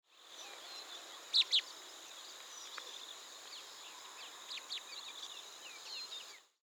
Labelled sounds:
Richard's Pipit (Anthus richardi)
- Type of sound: flight call
- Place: Tambon Malika, Amphoe Mae Ai, Chang Wat Chiang Mai, Thailand
- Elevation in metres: 440
- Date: 2016-02-26 16:00